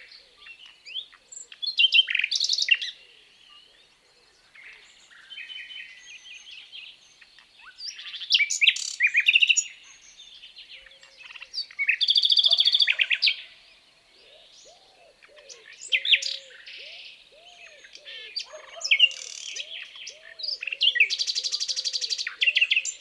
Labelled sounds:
Common Nightingale (Luscinia megarhynchos)
- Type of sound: song